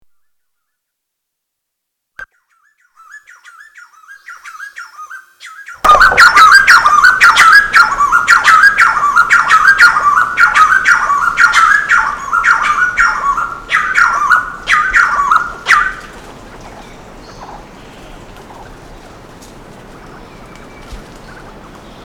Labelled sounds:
Black-breasted Wood Quail (Odontophorus leucolaemus)
- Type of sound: song
- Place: Hotel Fonda Vela, Costa Rica
- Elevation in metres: 1500
- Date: 2014-07-26 07:00